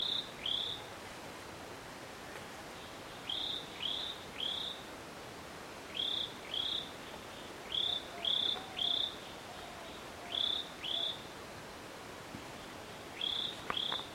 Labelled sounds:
Dark-necked Tailorbird (Orthotomus atrogularis)
- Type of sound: call
- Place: Karimganj, Assam, India
- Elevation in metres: 50
- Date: 2016-12-31 08:30